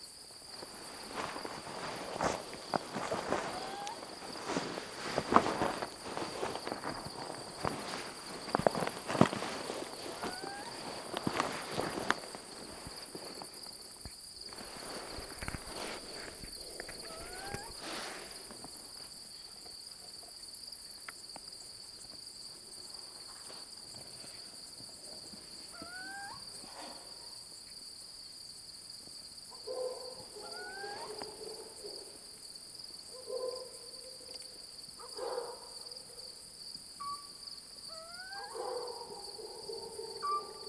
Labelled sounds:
House cricket (Acheta domesticus)
- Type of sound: calling song
- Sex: male
- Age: adult
- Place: Rhodos, rubbish dump above Archangelos, 2007-06-02 loc3, Greece
- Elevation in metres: 350
- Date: 2007-06-02 22:50